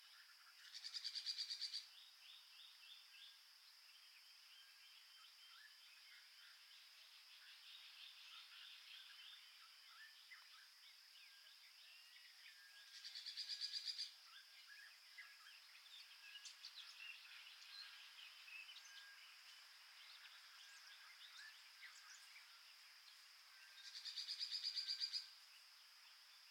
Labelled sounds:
Cardinal Woodpecker (Dendropicos fuscescens)
- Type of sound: call
- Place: Lago, Niassa, Mozambique
- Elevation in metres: 1800
- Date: 2016-11-23 08:00